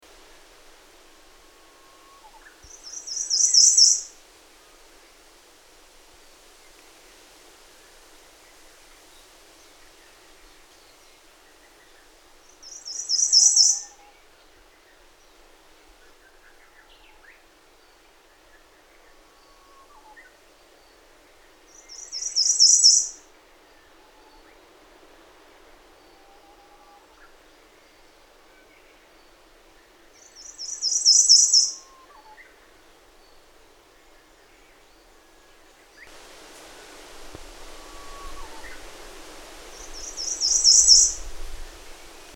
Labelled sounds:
Ijima's Leaf Warbler (Phylloscopus ijimae)
- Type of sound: song
- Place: Snapper guesthouse, Miyake-jima, Tokyo, Japan
- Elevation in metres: 60
- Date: 2012-06-18 05:49
- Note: In a small wood amongst dense scrub and bamboo